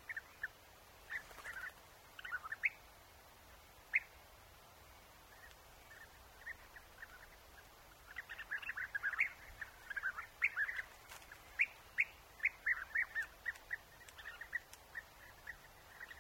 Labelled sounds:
European Bee-eater (Merops apiaster)